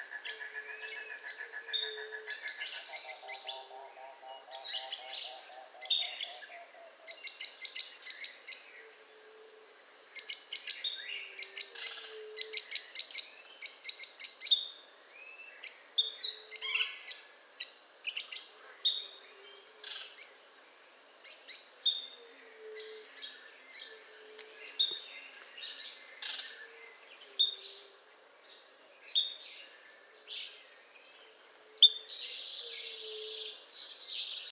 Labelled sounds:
Streak-backed Oriole (Icterus pustulatus)